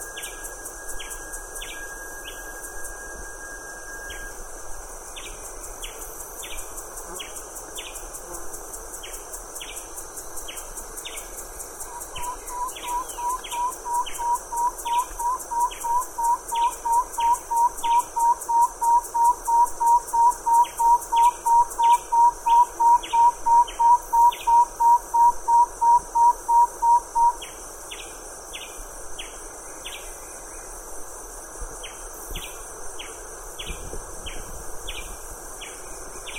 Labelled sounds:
Spotted Bamboowren (Psilorhamphus guttatus)
- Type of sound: song